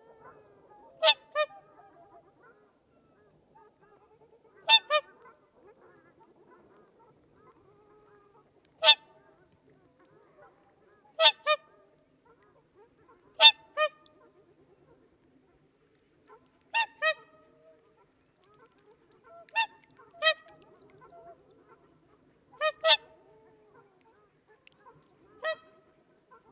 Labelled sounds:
Whooper Swan (Cygnus cygnus)